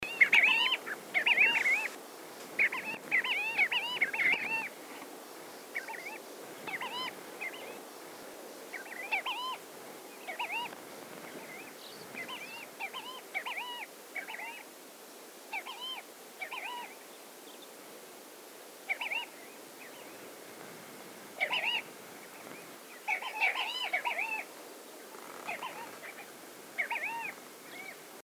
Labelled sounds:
Namaqua Sandgrouse (Pterocles namaqua)
- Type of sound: call, flight call
- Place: Tankwa River, Tankwa Karoo NP, Breede River DC, Cape Winelands, Western Cape, South Africa
- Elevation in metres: 380
- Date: 2019-10-23 08:38